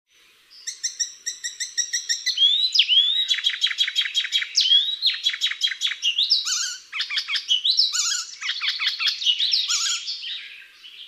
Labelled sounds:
Icterine Warbler (Hippolais icterina)
- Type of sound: song
- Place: Spakås, Grevbäck, Västergötland, Sweden
- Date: 2008-05-31